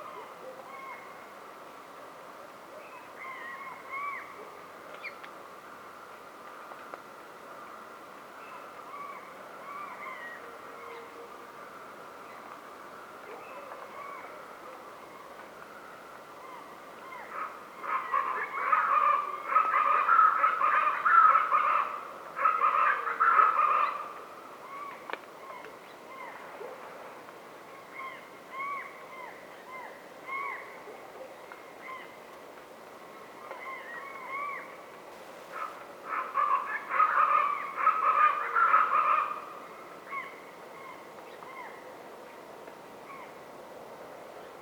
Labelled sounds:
Plain Chachalaca (Ortalis vetula)
- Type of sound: song